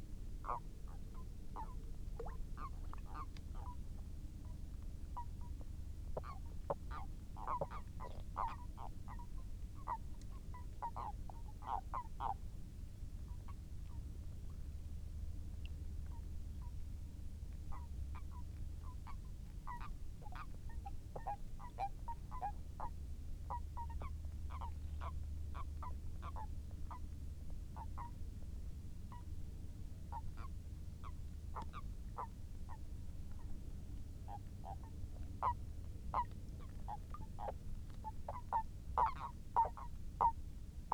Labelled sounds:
Common Toad (Bufo bufo)
- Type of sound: advertisement call